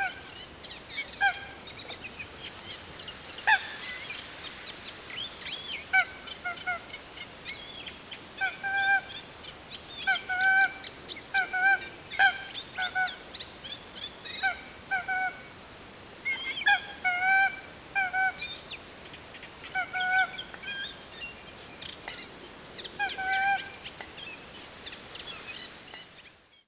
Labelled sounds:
Eurasian Coot (Fulica atra)
- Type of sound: call